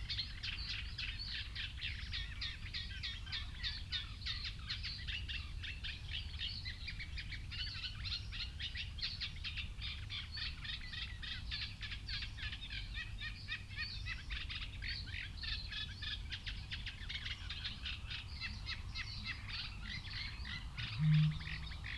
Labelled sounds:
Eurasian Bittern (Botaurus stellaris)
- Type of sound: song